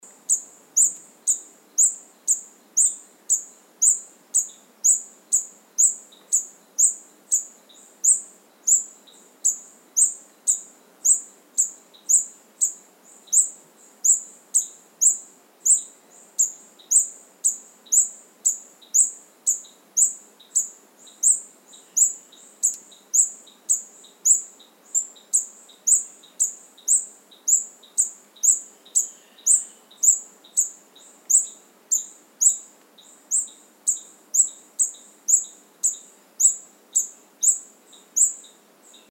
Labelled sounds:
Tawny-bellied Hermit (Phaethornis syrmatophorus)
- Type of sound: song
- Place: ACP Abra Patricia-Alto Nieva, San Martín, Peru
- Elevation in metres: 2030
- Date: 2008-05-17 16:14
- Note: This would be ssp. huallagae, but IOC does not currently recognize it